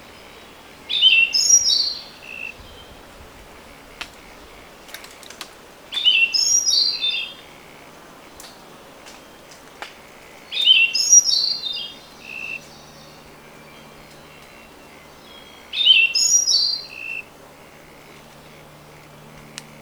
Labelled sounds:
Black-headed Nightingale-Thrush (Catharus mexicanus)
- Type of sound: song